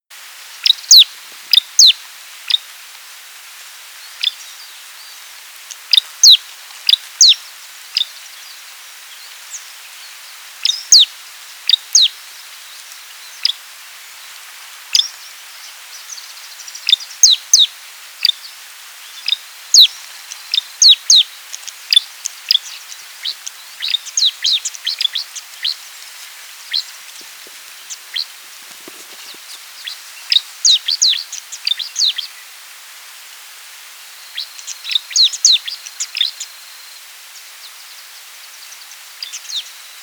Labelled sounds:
Singing Cisticola (Cisticola cantans)
- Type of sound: song
- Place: Banda-cottage, forest edge, agricultur landscape, Mafwemiro forest, Mpwapwa, Dodoma Region, Tanzania
- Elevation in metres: 1864
- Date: 2019-06-17 08:57
- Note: Volume increase applied using Audacity. Also, have cut away species. For the time being uploaded as Cisticola cantans but ID is uncertain!